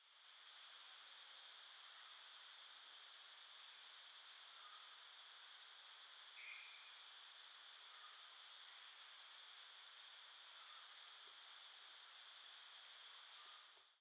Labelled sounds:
Yellow-browed Warbler (Phylloscopus inornatus)
- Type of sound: call
- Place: Chidiya Tapu Biological Park, South Andaman, India
- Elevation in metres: 40
- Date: 2022-12-11 14:00